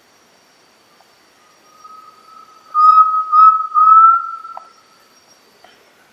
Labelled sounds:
Undulated Tinamou (Crypturellus undulatus)
- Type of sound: song
- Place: Taquaral de Goiás, Taquaral de Goiás, Goiás, Brazil
- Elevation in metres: 750
- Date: 2022-05-26 17:50